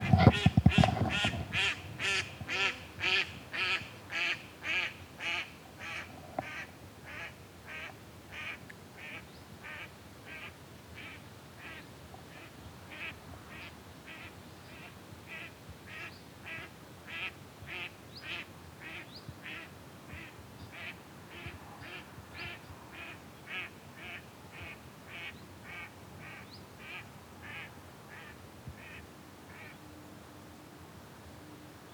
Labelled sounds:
Mallard (Anas platyrhynchos)
- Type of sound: flight call
- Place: Conceição de Tavira, Tavira, Faro, Portugal
- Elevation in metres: 90
- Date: 2019-03-07 11:43